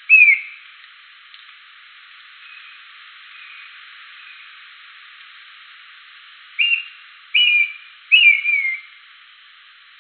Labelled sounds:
Chestnut-backed Antbird (Poliocrania exsul)
- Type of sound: song